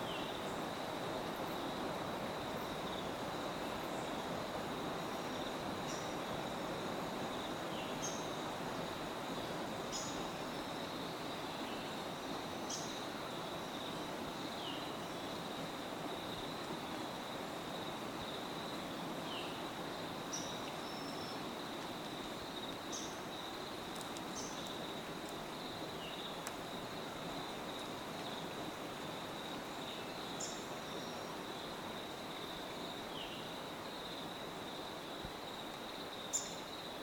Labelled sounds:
Giant Sunbird (Dreptes thomensis)
- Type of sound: song